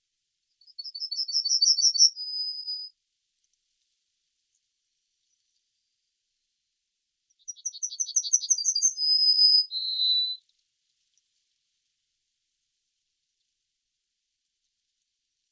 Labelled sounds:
Yellowhammer (Emberiza citrinella)
- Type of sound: song